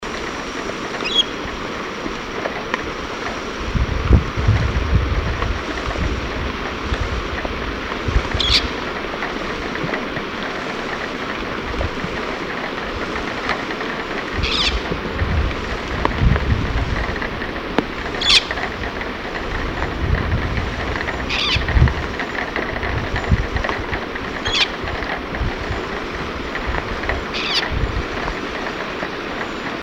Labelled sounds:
Bronze-winged Parrot (Pionus chalcopterus)
- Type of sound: flight call, flight calls
- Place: Santo Domingo: Loma Panecillo, Ecuador
- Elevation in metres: 700
- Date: 1991-11-14 15:30